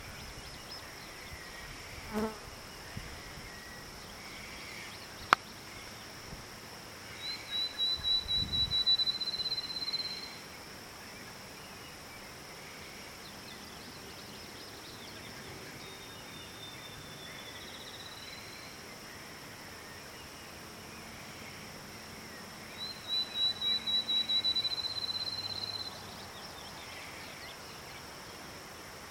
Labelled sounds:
Field Sparrow (Spizella pusilla)
- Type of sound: song